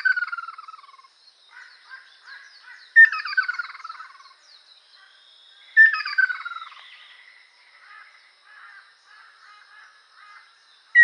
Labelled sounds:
Ruddy Kingfisher (Halcyon coromanda)
- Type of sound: song